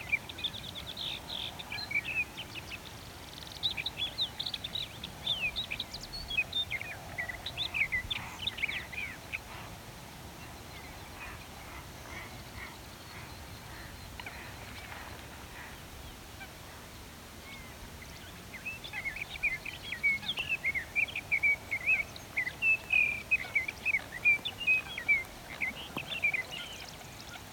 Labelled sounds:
Sage Thrasher (Oreoscoptes montanus)
- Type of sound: song